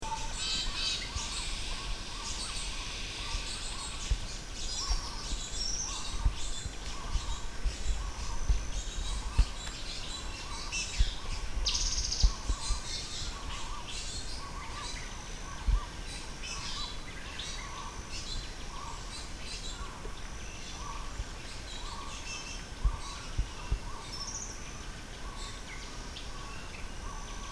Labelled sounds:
White-bellied Erpornis (Erpornis zantholeuca)
- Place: Ba Vi National Park, Vietnam
- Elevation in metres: 800
- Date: 2010-07-07
- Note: small group